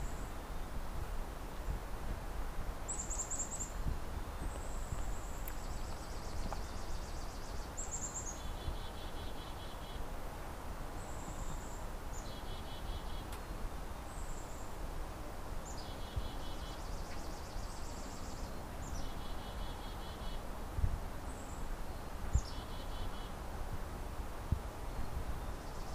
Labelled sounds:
Black-capped Chickadee (Poecile atricapillus)
- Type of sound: call
- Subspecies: atricapillus
- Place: Relative's yard, Briarcliff Manor, New York, United States
- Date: 2013-07-08 16:00